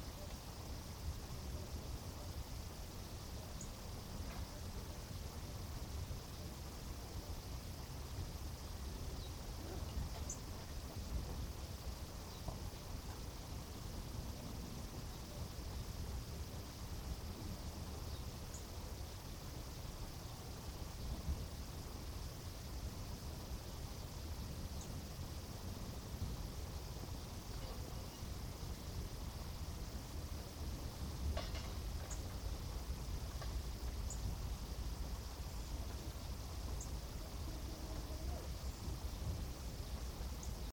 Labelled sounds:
Little Bunting (Emberiza pusilla)
- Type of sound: call